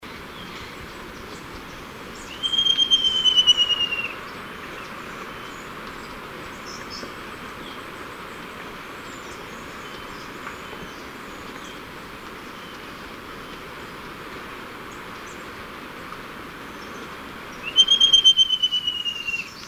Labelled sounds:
Slaty-crowned Antpitta (Grallaricula nana)
- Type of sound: song
- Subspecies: nana
- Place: Napo: pass of Cord. de los Guacamayos, Ecuador
- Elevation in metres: 2300
- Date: 1991-09-25